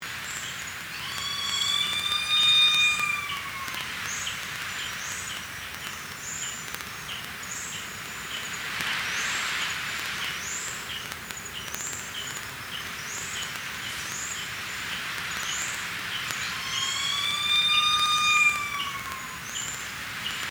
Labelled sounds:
Philippine Megapode (Megapodius cumingii)
- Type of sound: song
- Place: Pulau Manukan, Tunkun Abdul Rahman NP, Sabah, Borneo, Malaysia